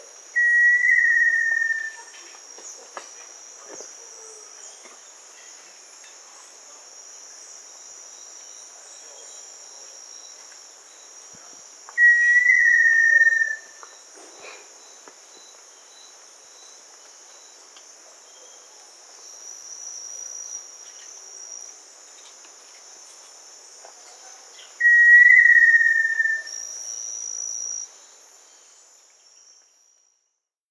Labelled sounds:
Little Tinamou (Crypturellus soui)
- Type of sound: song
- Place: Reserva Natural La Isla Escondida, Orito, Putumayo, Colombia
- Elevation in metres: 850
- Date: 2020-12-18 13:30